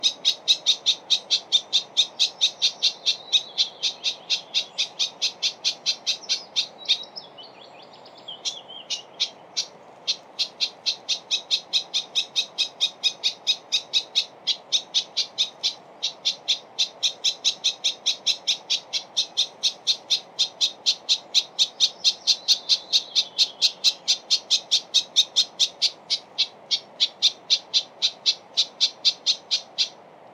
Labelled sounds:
Garden Warbler (Sylvia borin)
- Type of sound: alarm call
- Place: Baggböle, Umeå, Västerbottens län, Sweden
- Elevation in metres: 10
- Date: 2017-07-12 08:00